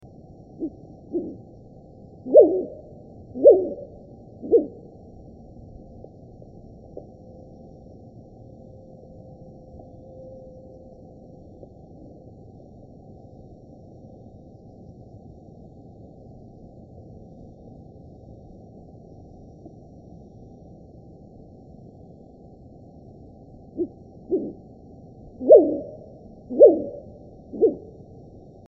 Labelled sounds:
Mottled Owl (Strix virgata)
- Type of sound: song
- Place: Vigía Chico Road, Quintana Roo, Mexico
- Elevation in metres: 35
- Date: 2006-05-02 21:07